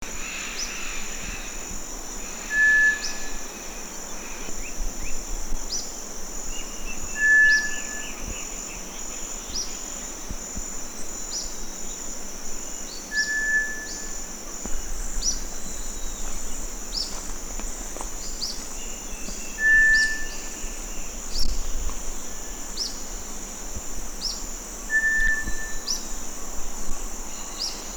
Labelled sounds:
Cinereous Tinamou (Crypturellus cinereus)
- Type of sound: song
- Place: Ramal Seringal Cachoeira, Xapuri, Acre, Brazil
- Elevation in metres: 260
- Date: 2013-06-22 08:30